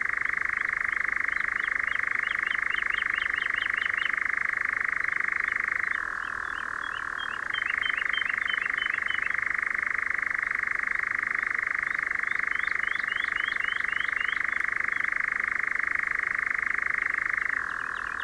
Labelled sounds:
European Nightjar (Caprimulgus europaeus)
- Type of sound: song